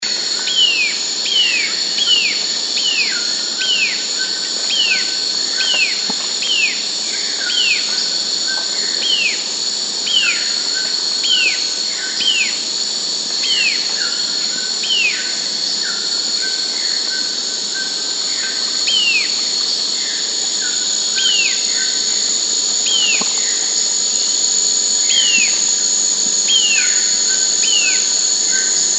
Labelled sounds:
White-eared Jacamar (Galbalcyrhynchus leucotis)
- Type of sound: call
- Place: Shiripuno Amazon Lodge, Huaorani reserve, border of Orellana and Pastaza, Ecuador
- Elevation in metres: 220
- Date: 2007-05-11 16:43
- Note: Next to a small oxbow lake